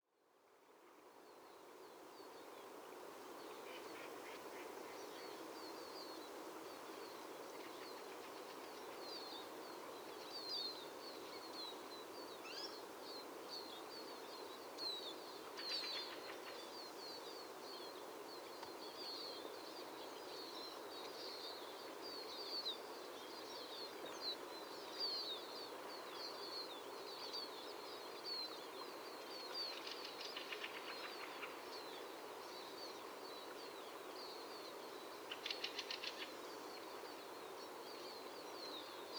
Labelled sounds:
Eurasian Siskin (Spinus spinus)
- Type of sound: call, flight call
- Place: Robertsfors Ö, Robertsfors Municipality, Västerbottens län, Sweden
- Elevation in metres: 0
- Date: 2023-09-25 06:30
- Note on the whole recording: Calls from diurnally migrating flocks during heavy passage